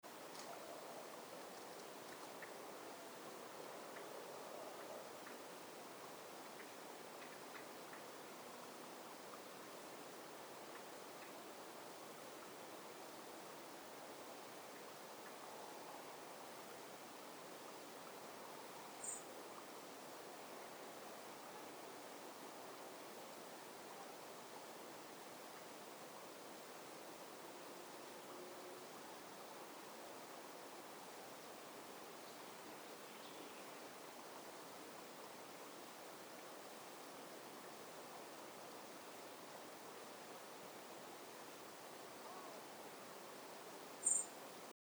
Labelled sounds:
Common Blackbird (Turdus merula)
- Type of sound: call
- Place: Bobingen / Schwettinger -in Bayern, Germany
- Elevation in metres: 516
- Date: 2018-11-10